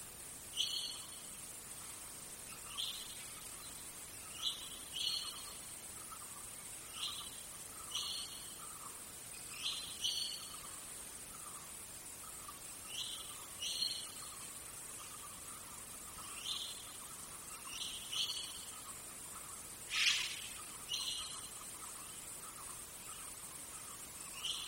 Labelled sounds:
Indochinese Green Magpie (Cissa hypoleuca)